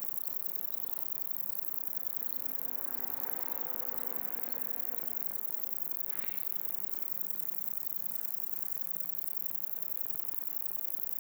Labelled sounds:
Long-winged Conehead (Conocephalus fuscus)
- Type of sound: calling song